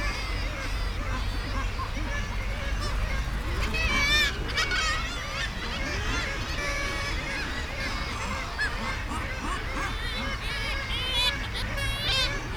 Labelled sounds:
Common Murre (Uria aalge)
- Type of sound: call